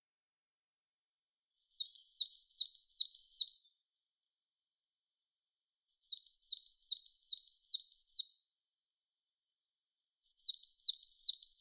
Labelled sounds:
Coal Tit (Periparus ater)
- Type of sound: song
- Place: Frankenbourg, Bas-Rhin, Grand Est, France
- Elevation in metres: 700
- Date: 2016-05-06 15:47